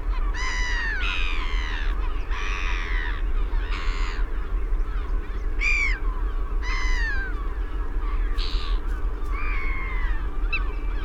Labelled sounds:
Black-headed Gull (Chroicocephalus ridibundus)
- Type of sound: call